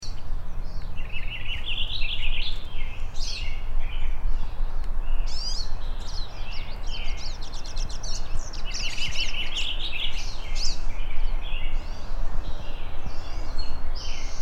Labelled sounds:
Purple Finch (Haemorhous purpureus)